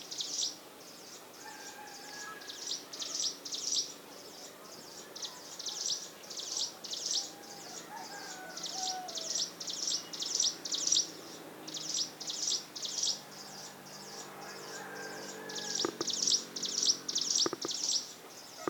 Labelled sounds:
Himalayan Prinia (Prinia crinigera)
- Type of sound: call
- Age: adult
- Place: Kanpetlet, Mindat, Chin State, Myanmar
- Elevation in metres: 1500
- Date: 2017-01-22 07:30